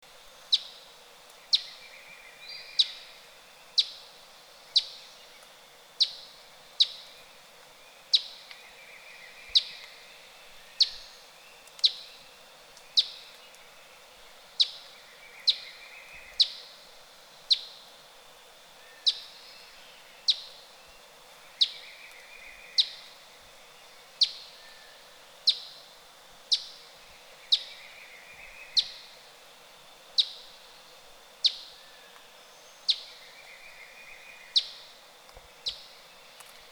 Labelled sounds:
Ruby-crowned Tanager (Tachyphonus coronatus)
- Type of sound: call
- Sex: male
- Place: São Miguel Arcanjo, São Paulo, Brazil
- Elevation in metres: 800
- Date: 2016-10-04 08:00
- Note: FCF2025 - Fonoteca Casa da Floresta